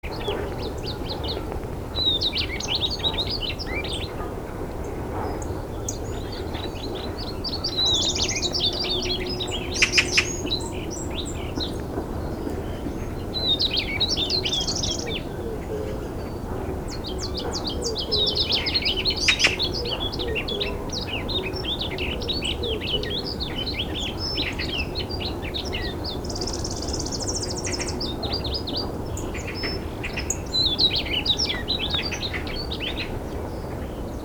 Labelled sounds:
Rustic Bunting (Emberiza rustica)
- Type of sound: song
- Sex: male
- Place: Sibirtsevo, Chernigovskiy rayon, Primorskiy kray, Russian Federation
- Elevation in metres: 70
- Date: 2015-04-22 08:00